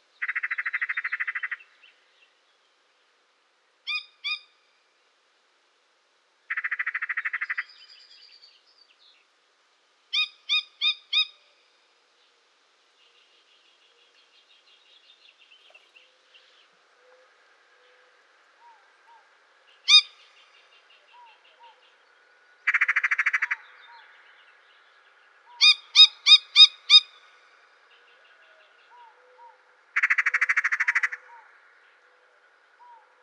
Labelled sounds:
Yellow-breasted Chat (Icteria virens)
- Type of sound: song